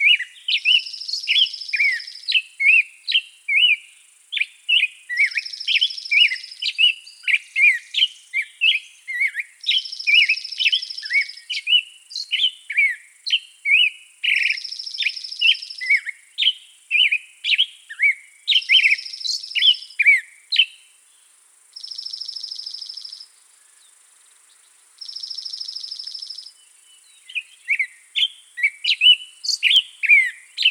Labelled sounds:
Black-headed Grosbeak (Pheucticus melanocephalus)
- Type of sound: song